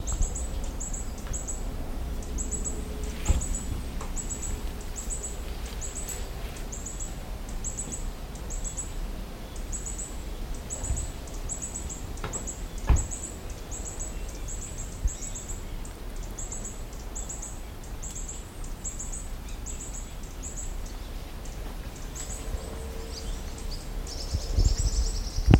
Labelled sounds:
Fire-breasted Flowerpecker (Dicaeum ignipectus)
- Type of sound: call, song
- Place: Ren’ai Township, Nantou County, Taiwan
- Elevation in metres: 1900
- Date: 2022-08-29 12:29